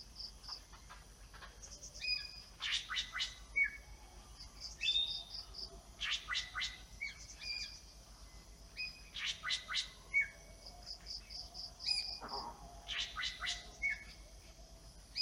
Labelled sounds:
Greater Racket-tailed Drongo (Dicrurus paradiseus)